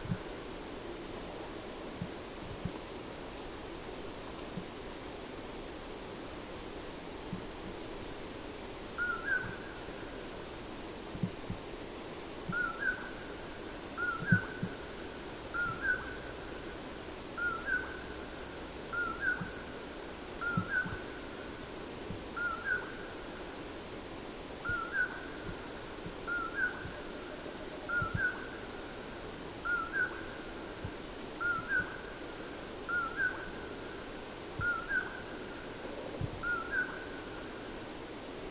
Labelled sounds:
Common Poorwill (Phalaenoptilus nuttallii)
- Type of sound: song